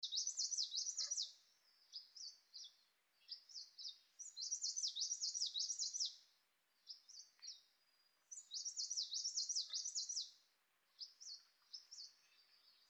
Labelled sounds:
Claudia's Leaf Warbler (Phylloscopus claudiae)
- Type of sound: song
- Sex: male
- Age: adult
- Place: 木鱼, Hubei Province Shen Nongjia NR, China
- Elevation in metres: 1400
- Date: 2023-05-12 07:39